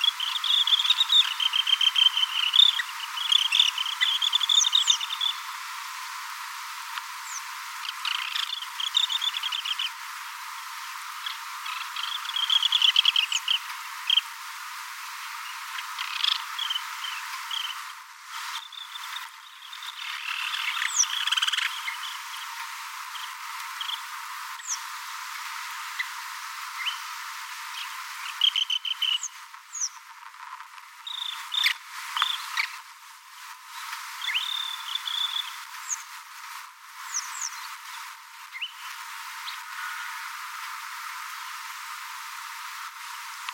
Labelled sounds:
Lesser Sand Plover (Charadrius mongolus)
- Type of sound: call